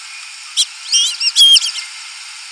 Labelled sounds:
Black-bellied Whistling Duck (Dendrocygna autumnalis)
- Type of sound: nocturnal flight call
- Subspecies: fulgens
- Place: Privanzas Los Mochis Ahome, Sinaloa, Mexico
- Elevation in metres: 10
- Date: 2019-08-11 21:30